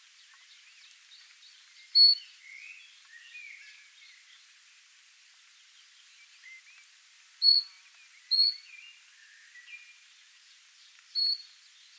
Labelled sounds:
Common Chiffchaff (Phylloscopus collybita)
- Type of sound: call
- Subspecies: menzbieri
- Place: Parvar, Mahdishahr, Mazandaran Province, Iran
- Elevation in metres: 1900
- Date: 2019-05-02 09:00